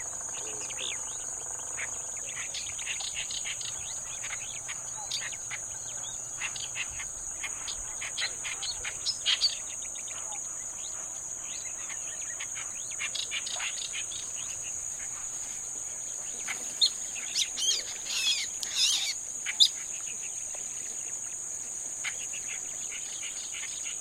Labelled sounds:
Clamorous Reed Warbler (Acrocephalus stentoreus)